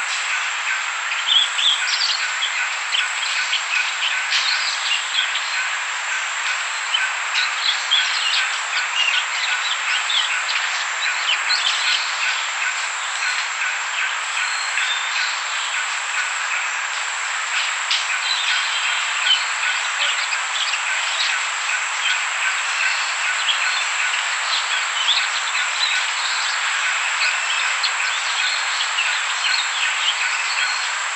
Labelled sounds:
Green-backed Flycatcher (Ficedula elisae)
- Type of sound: subsong